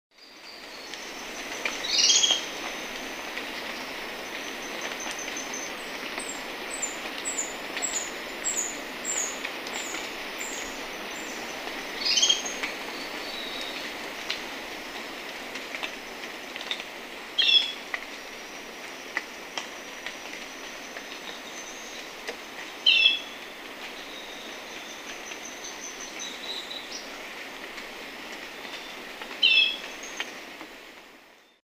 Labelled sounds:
Orange-bellied Euphonia (Euphonia xanthogaster)
- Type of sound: call
- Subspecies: quitensis
- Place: Esmeraldas: El Cristal Alto, Río Pachamama valley, Ecuador
- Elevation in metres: 1250